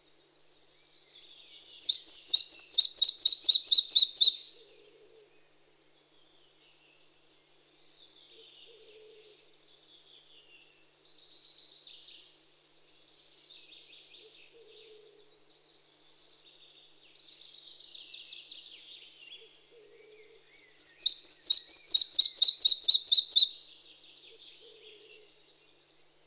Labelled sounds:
Red-breasted Flycatcher (Ficedula parva)
- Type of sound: song